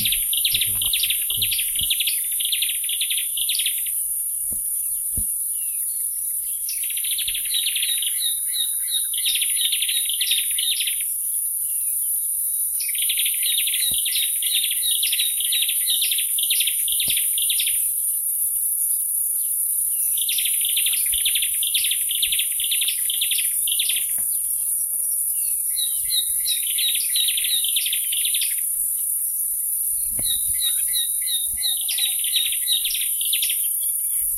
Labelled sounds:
Mountain Masked Apalis (Apalis personata)
- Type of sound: call
- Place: Nyungwe NP, Rwanda
- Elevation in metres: 2400
- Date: 2014-09-02 09:00